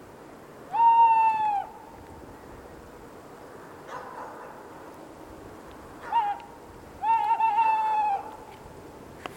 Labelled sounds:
Tawny Owl (Strix aluco)
- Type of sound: song
- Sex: male
- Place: Kraków, Kraków, małopolskie, Poland
- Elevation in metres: 40
- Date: 2015-04-15 23:00